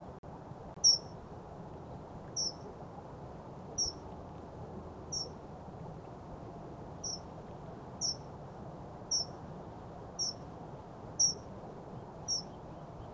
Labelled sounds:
Dunnock (Prunella modularis)
- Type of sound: call
- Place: Dahme-Spreewald (near Heidesee), Brandenburg, Germany
- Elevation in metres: 40
- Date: 2014-02-02 08:10